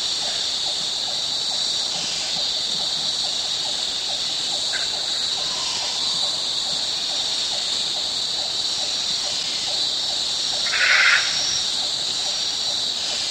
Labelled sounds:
Black Hornbill (Anthracoceros malayanus)
- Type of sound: call